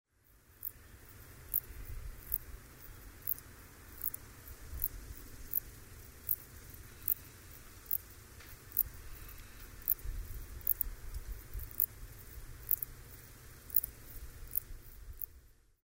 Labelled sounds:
Mediterranean Katydid (Phaneroptera nana)
- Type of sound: calling song
- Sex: male
- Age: adult
- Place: Purfleet, Essex, England, United Kingdom
- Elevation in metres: 0
- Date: 2023-09-06 19:30
- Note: Calling song/stridulation from a male Southern Sickle-bearing Bush-cricket (Phaneroptera nana) in riverside browfield site with Buddleia (Buddleja davidii), Bramble (Rubus fruticosus) and Traveller's Joy (Clematis vitalba) at 19:30h (23°C). At least 12 individuals heard this evening